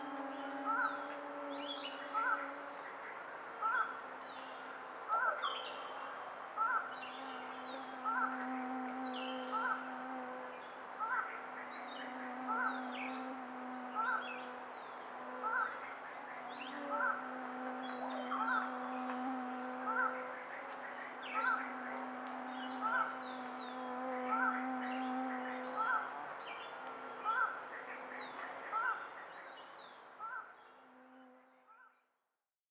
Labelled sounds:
Highland Tinamou (Nothocercus bonapartei)
- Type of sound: song